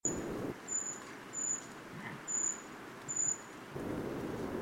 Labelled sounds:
Eurasian Treecreeper (Certhia familiaris)
- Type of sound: Call
- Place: Hansmyra, Norway
- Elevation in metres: 70
- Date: 2012-04-12 14:30
- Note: Telinga stereo H4n Spruce forest